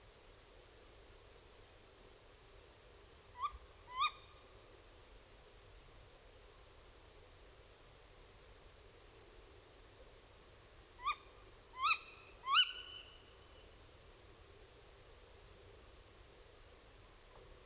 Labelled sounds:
Tawny Owl (Strix aluco)
- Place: Tjele, Viborg Municipality, Central Denmark Region, Denmark
- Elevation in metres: 10
- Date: 2022-09-21 23:00